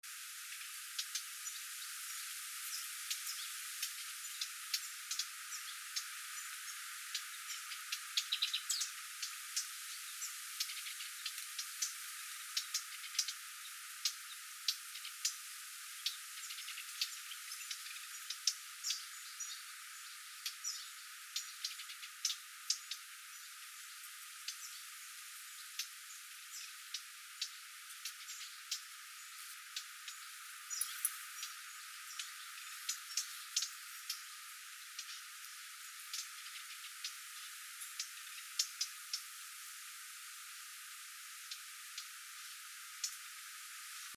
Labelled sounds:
Lesser Whitethroat (Curruca curruca)
- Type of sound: alarm call
- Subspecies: curruca
- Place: Staroye Kotyakovo, Batyrevskiy rayon, Chuvash Republic, Russian Federation
- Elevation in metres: 90
- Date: 2014-07-26 09:30